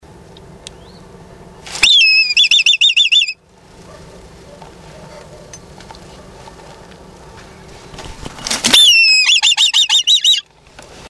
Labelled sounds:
Black Kite (Milvus migrans)
- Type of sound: call
- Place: Rajkot, Gujarat, India
- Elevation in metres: 170
- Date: 2013-12-21 11:30